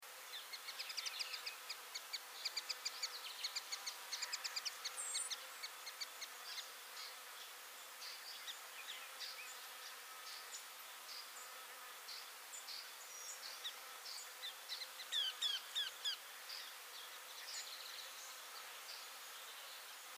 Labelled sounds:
Rufous-crowned Sparrow (Aimophila ruficeps)
- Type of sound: call
- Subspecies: scottii
- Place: Round Valley, Chiricahua Mountains, Cochise Co., Arizona, United States
- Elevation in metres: 1300
- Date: 2008-09-22 07:52
- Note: 3rd cut of this individual; cont chatter call, one regular call